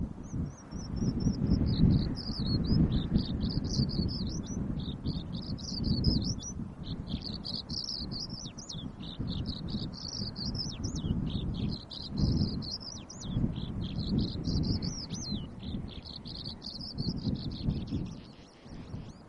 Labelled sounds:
Archer's Lark (Heteromirafra archeri)
- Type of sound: song
- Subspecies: sidamoensis
- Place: Liben Plain, Ethiopia
- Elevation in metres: 1600
- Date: 2007-06-10 07:00